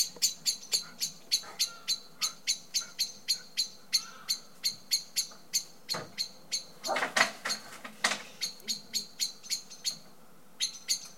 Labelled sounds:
Common Blackbird (Turdus merula)
- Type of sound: alarm call
- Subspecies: merula
- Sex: female
- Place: Norwich, Norfolk, England, United Kingdom
- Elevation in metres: 10
- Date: 2018-07-01 21:00
- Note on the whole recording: Female T. merula alarm calling as two cats tried to predate its single fledged young, which was still a very poor flier